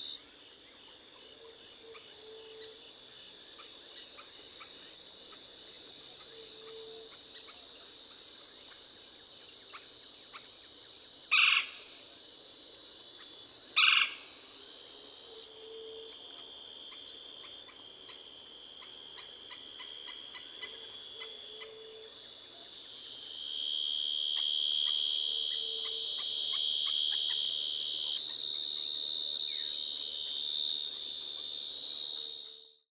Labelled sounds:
Golden-fronted Woodpecker (Melanerpes aurifrons)
- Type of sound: call